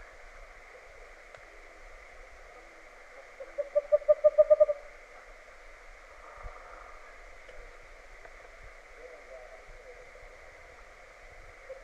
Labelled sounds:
Western Screech Owl (Megascops kennicottii)